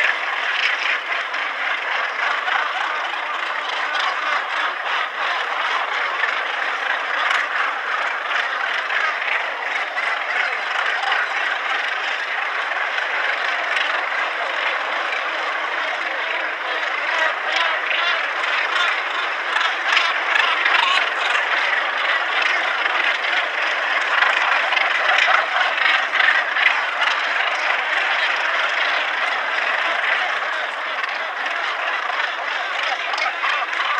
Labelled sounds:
Northern Gannet (Morus bassanus)
- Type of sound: call